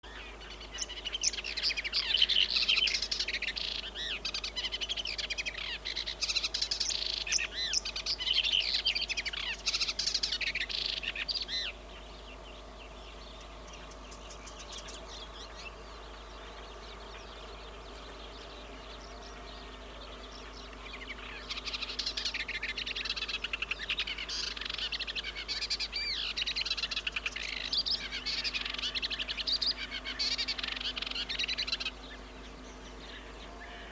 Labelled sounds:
Sykes's Warbler (Iduna rama)
- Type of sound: song
- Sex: male
- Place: Jizzakh District, Jizzakh Province, Uzbekistan
- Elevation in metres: 300
- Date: 2014-05-07 04:30